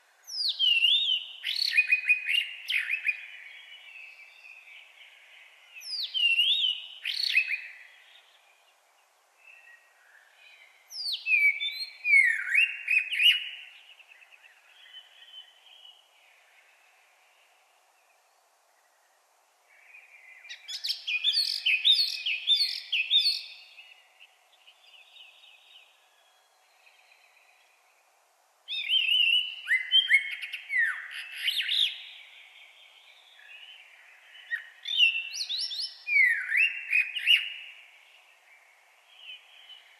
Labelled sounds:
Chinese Blackbird (Turdus mandarinus)